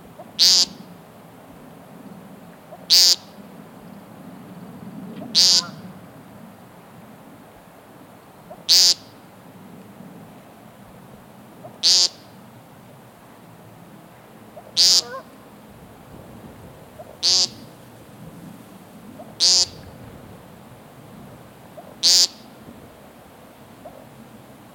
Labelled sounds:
American Woodcock (Scolopax minor)
- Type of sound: peent and display flight